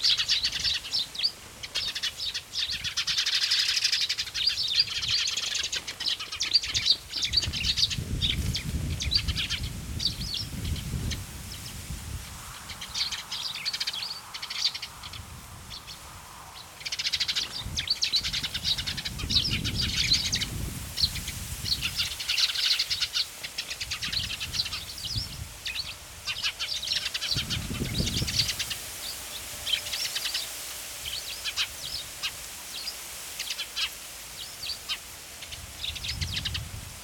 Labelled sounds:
Eurasian Tree Sparrow (Passer montanus)
- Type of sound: call